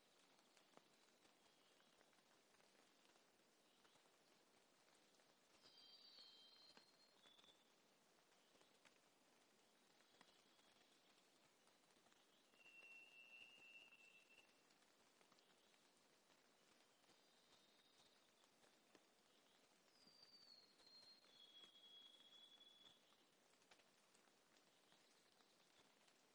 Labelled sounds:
Varied Thrush (Ixoreus naevius)
- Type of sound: song